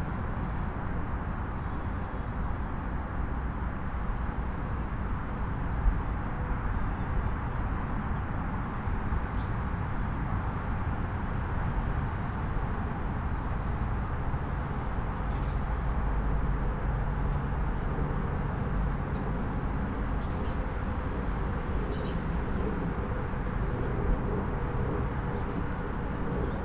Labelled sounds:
Anaxipha exigua
- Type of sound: calling song